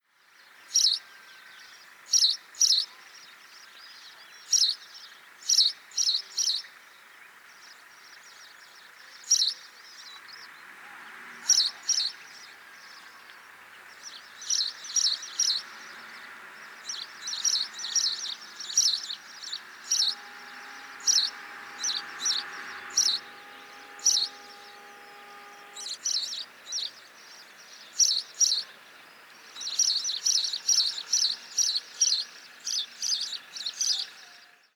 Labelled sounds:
Spanish Sparrow (Passer hispaniolensis)
- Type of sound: call
- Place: Hammam Bourguiba, Ain Draham, Jendouba, Tunisia
- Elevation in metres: 150
- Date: 2015-05-14 07:30
- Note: A male on a small house. High-pass filtered (2500Hz, 6dB)